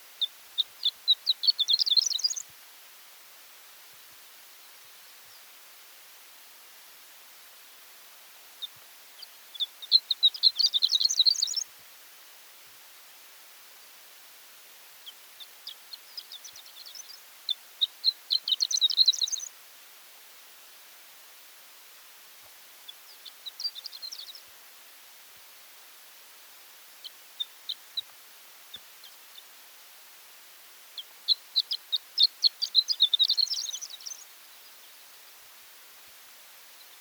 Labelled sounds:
Horned Lark (Eremophila alpestris)
- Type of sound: song